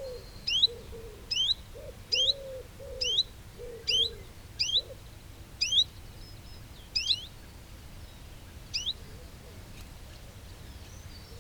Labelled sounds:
Common Chiffchaff (Phylloscopus collybita)
- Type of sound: call